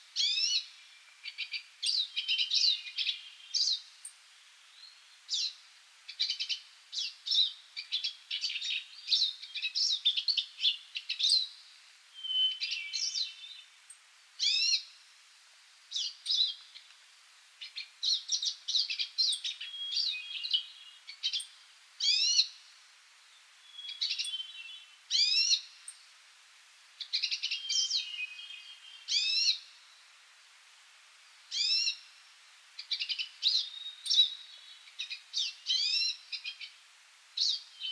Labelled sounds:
Pine Siskin (Spinus pinus)